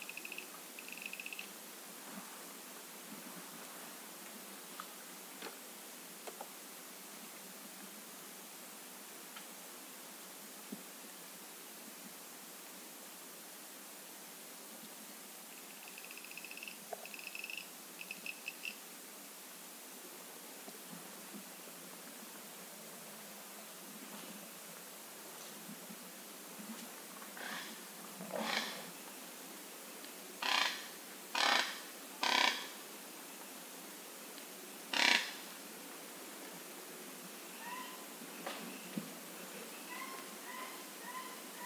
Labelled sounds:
Plate-billed Mountain Toucan (Andigena laminirostris)